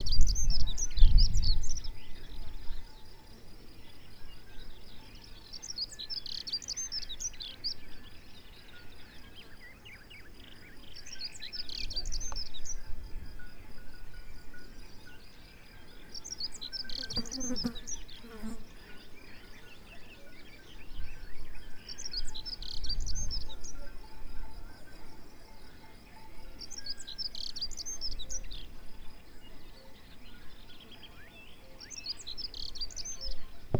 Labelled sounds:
Dunnock (Prunella modularis)
- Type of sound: song
- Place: Cotelo, Portugal
- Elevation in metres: 1000
- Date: 2022-06-16 09:55